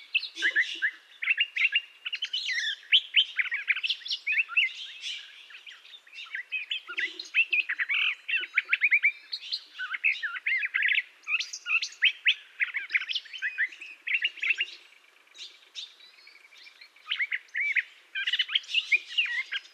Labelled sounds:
Curve-billed Thrasher (Toxostoma curvirostre)
- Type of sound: song